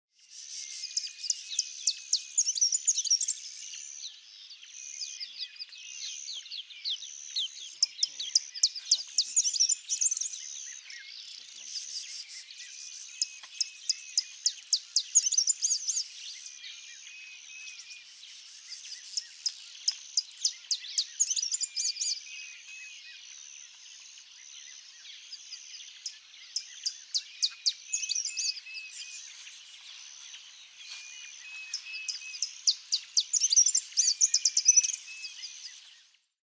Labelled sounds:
Black-bellied Sunbird (Cinnyris nectarinioides)